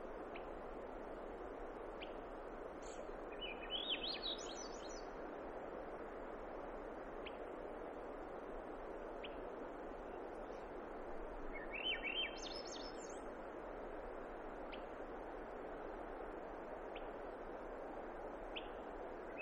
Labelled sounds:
Swainson's Thrush (Catharus ustulatus)
- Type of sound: song